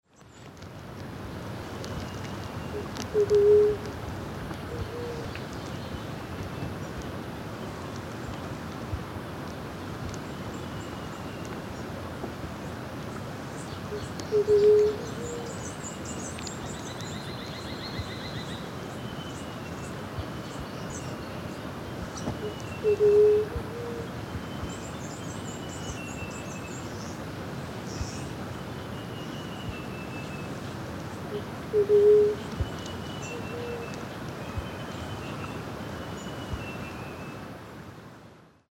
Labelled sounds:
White-tipped Dove (Leptotila verreauxi)
- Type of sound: song
- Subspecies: decolor
- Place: Carchi: Loma Laurel, Ecuador
- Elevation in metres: 2350
- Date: 1997-08-14 14:00